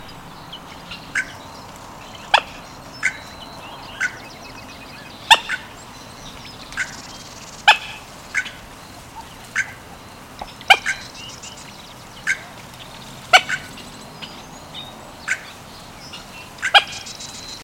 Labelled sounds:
Common Gallinule (Gallinula galeata)
- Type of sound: call
- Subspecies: cachinnans
- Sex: female
- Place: Mather Lake, Sacramento County, California, United States
- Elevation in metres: 40
- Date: 2016-07-03 07:30